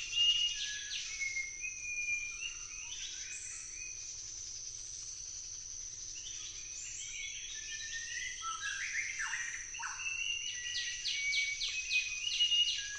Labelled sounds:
Sooty-capped Babbler (Malacopteron affine)
- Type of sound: song